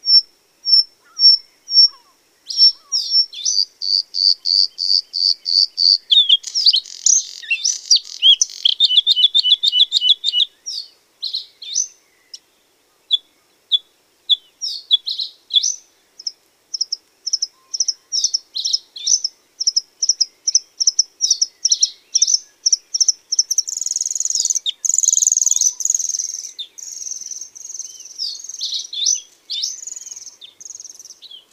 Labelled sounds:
Bluethroat (Luscinia svecica)
- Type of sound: song